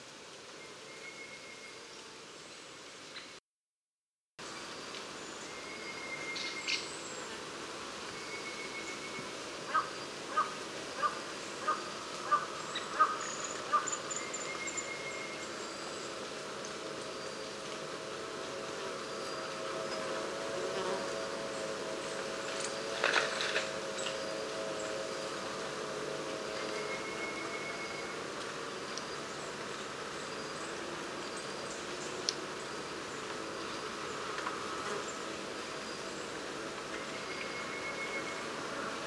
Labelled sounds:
Rufous-capped Babbler (Cyanoderma ruficeps)
- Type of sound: song
- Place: Alishan Township, Taiwan Province, Taiwan
- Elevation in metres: 1500
- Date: 2020-01-22 11:30